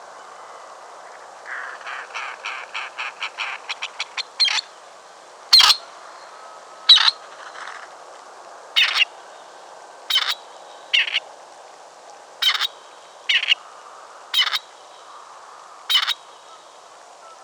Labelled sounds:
Grey Partridge (Perdix perdix)
- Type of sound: call, song
- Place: Augan, Morbihan, Bretagne, France
- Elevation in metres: 90
- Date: 2020-08-24 06:00